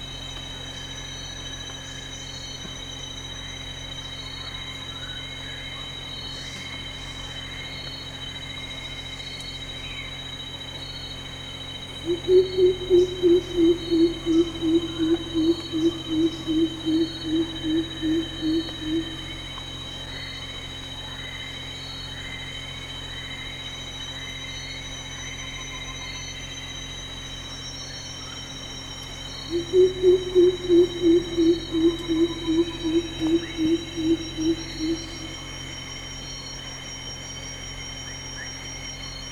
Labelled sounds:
Greater Coucal (Centropus sinensis)
- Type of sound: song